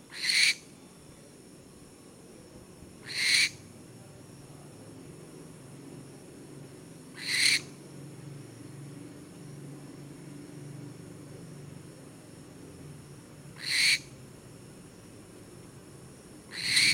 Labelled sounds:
American Barn Owl (Tyto furcata)